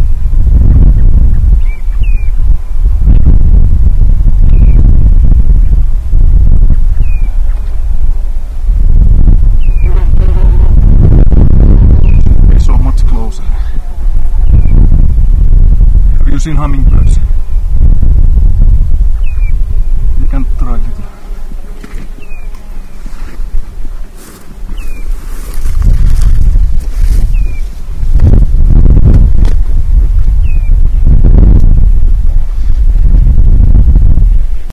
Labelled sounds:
Tawny Antpitta (Grallaria quitensis)
- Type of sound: song